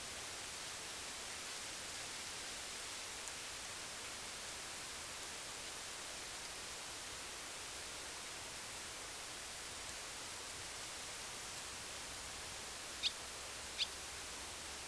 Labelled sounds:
Barn Swallow (Hirundo rustica)
- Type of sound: alarm call